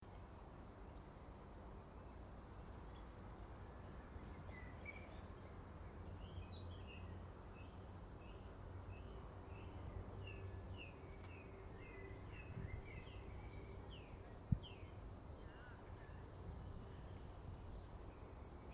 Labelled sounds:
Common Firecrest (Regulus ignicapilla)
- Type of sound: call
- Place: Magdeburg, Sachsen-Anhalt, Germany
- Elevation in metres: 70
- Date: 2015-05-02 15:30